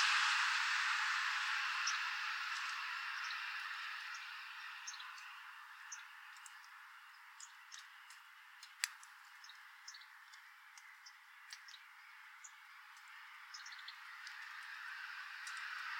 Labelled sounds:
Yellowhammer (Emberiza citrinella)